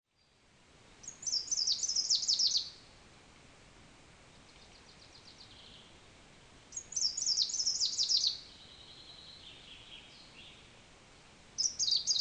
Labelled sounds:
Greenish Warbler (Phylloscopus trochiloides)
- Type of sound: song
- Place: Örskär, Uppland, Sweden
- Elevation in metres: 50
- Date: 2012-06-16 09:55
- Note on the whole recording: Different bird than on XC108557 - XC108559